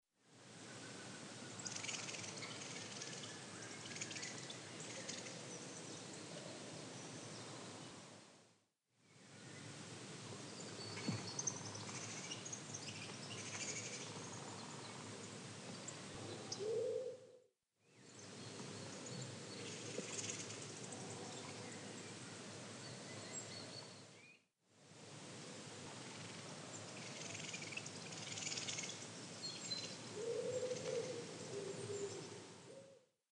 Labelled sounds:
Hazel Grouse (Tetrastes bonasia)
- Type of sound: call
- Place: Toftberget, Östervåla area, Uppland, Sweden
- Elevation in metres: 70
- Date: 2013-04-11 07:00